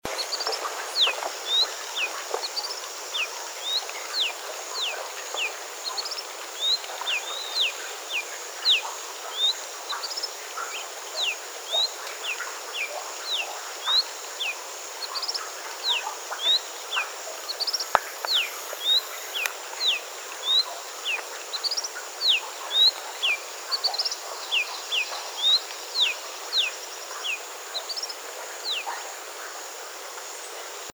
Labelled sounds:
Red-capped Cardinal (Paroaria gularis)
- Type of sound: song
- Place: Sacha Lodge, Sucumbios, Ecuador
- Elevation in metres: 250
- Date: 2009-02-21 11:50
- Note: Natural song from unseen bird in palm and arum growth around the edge of the cocha. Sounds like it may be imitating Tyrannus melancolichus and perhaps myiarchus ferox?